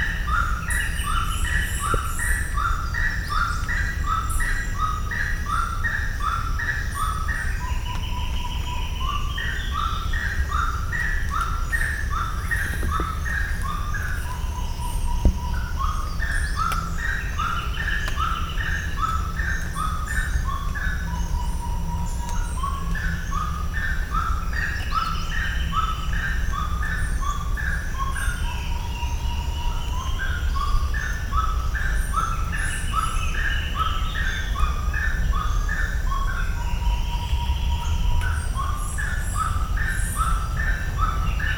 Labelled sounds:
Grey-cowled Wood Rail (Aramides cajaneus)
- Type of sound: song